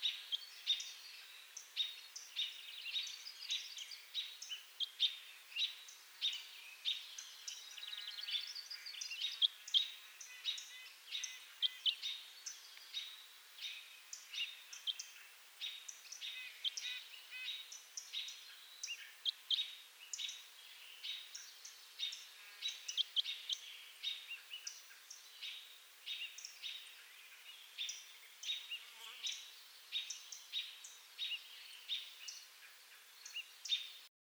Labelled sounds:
Red Crossbill (Loxia curvirostra)
- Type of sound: flight call